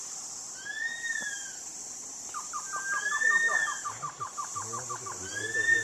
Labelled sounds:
Cocha Antshrike (Thamnophilus praecox)
- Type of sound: song
- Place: Rio Caucayà, Puerto Leguízamo, Putumayo, Colombia
- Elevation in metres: 190
- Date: 2017-03-23 08:04